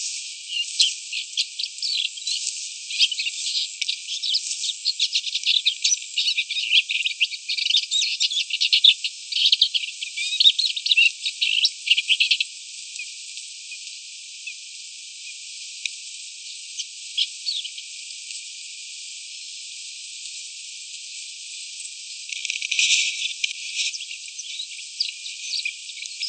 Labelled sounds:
Moustached Warbler (Acrocephalus melanopogon)
- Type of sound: song